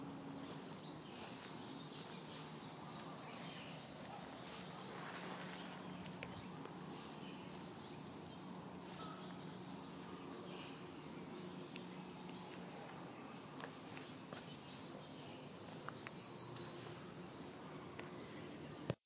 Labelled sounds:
Oahu Amakihi (Chlorodrepanis flava)
- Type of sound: song
- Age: adult
- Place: St. Louis Heights above Diamond Head, Oahu, HA, United States
- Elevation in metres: 300
- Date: 2016-12-13 08:00
- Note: Recording volume amplified slightly. Bird was high up in pine trees